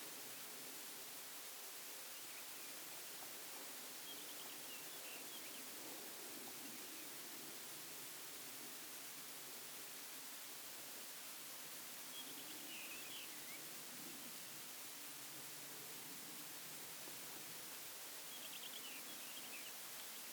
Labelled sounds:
Common Rock Thrush (Monticola saxatilis)
- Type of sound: song